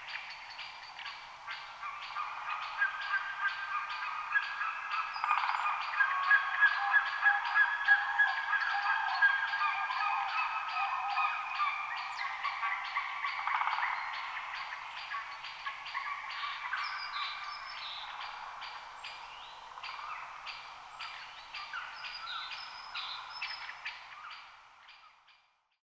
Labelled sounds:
White-tailed Eagle (Haliaeetus albicilla)
- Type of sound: song